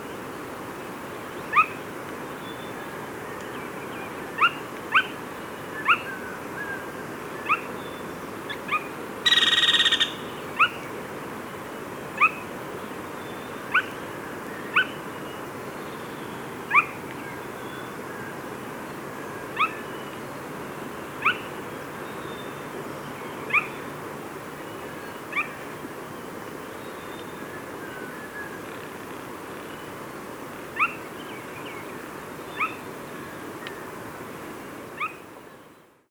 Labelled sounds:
Blackish Tapaculo (Scytalopus latrans)
- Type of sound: call